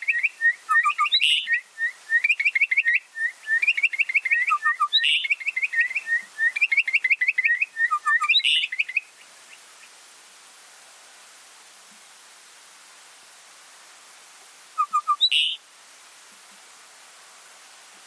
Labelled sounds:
Bokmakierie (Telophorus zeylonus)
- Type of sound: call